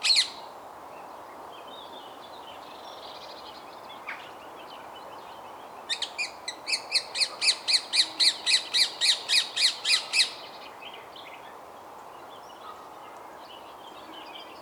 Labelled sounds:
Rose-ringed Parakeet (Psittacula krameri)
- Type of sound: call